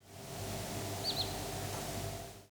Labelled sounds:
Wood Sandpiper (Tringa glareola)
- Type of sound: nocturnal flight call
- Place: Cordes-sur-Ciel, Tarn, Occitanie, France
- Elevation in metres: 280
- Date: 2021-08-20 03:30
- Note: High-pass filtered (1000Hz, 6dB). r4r + clippy em272 + 30cm parabola